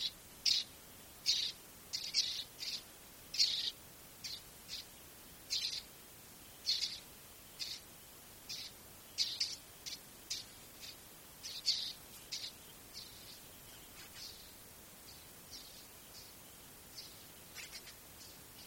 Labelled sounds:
Sunda Bush Warbler (Horornis vulcanius)
- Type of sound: call
- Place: Mount Kerinci, West Sumatra, Sumatra, Indonesia
- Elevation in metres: 2100
- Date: 2015-02-27 15:30